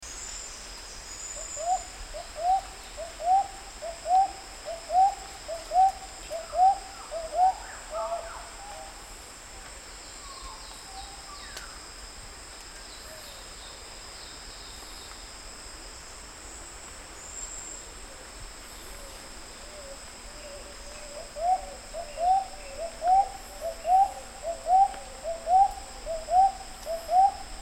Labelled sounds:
Great Cuckoo-Dove (Reinwardtoena reinwardti)
- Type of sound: song
- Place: Kali Muyu river, Boven Digoel, Papua, Indonesia
- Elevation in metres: 50
- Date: 2012-10-06 12:30
- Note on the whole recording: The same recording is also uploaded on Project Avocet as AV9428